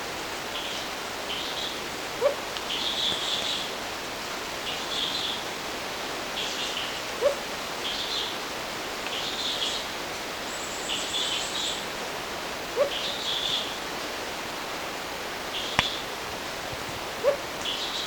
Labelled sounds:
Pitta-like Ground Roller (Atelornis pittoides)
- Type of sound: song